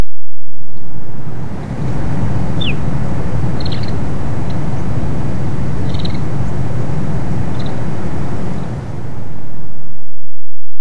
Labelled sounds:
Lapland Longspur (Calcarius lapponicus)
- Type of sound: flight call
- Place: Tory Island, County Donegal, County Donegal, Ireland
- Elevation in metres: 10
- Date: 2021-09-19 07:00